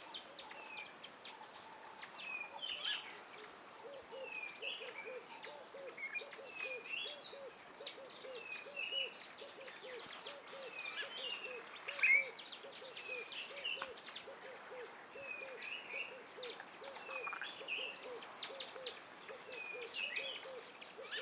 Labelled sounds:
Cape Robin-Chat (Cossypha caffra)
- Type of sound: song